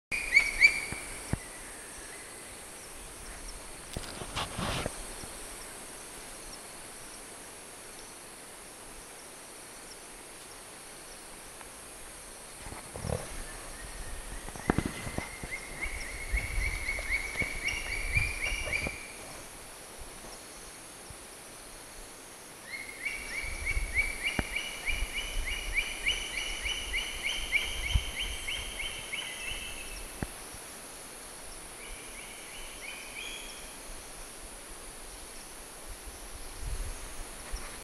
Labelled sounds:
Bat Hawk (Macheiramphus alcinus)
- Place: Bukit Wang, Jitra, Kedah, Malaysia
- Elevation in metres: 100
- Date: 2009-01-08
- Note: Flying near nest